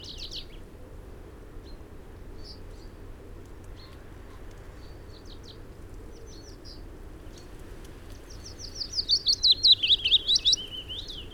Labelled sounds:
Willow Warbler (Phylloscopus trochilus)
- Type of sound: song
- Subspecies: trochilus
- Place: Ryedale District (near West Lutton), North Yorkshire, England, United Kingdom
- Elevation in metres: 100
- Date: 2018-04-24 05:14